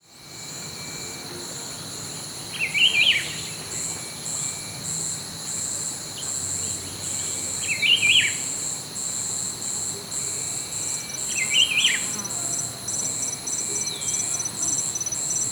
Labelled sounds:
Rufous-browed Peppershrike (Cyclarhis gujanensis)
- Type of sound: song
- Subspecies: cantica
- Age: adult
- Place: Cacique Térama Natural reserve, vereda Térama, El Peñón, Cundinamarca, Colombia
- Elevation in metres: 1600
- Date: 2021-05-09 12:10